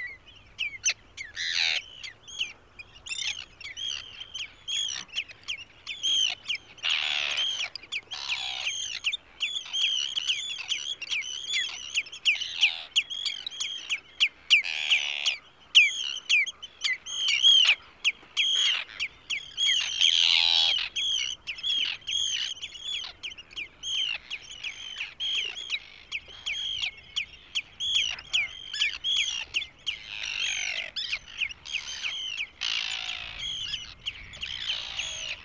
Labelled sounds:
Common Redshank (Tringa totanus)
- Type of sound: alarm call